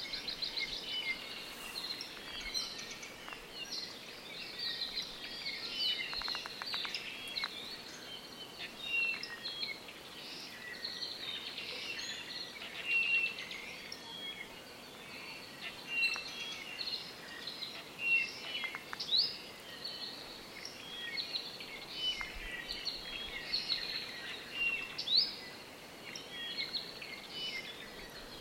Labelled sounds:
Hawaii Creeper (Loxops mana)